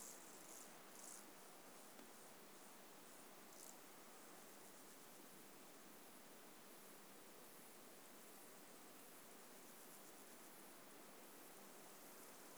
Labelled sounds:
Stripe-winged Grasshopper (Stenobothrus lineatus)
- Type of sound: calling song